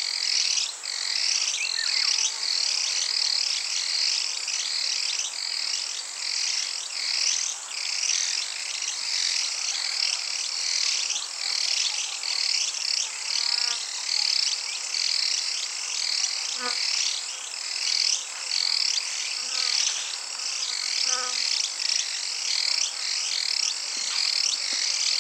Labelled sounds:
Chestnut-fronted Helmetshrike (Prionops scopifrons)
- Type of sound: call